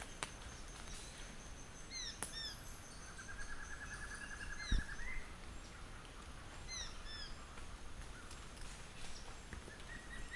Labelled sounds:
Cocoa Woodcreeper (Xiphorhynchus susurrans)
- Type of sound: song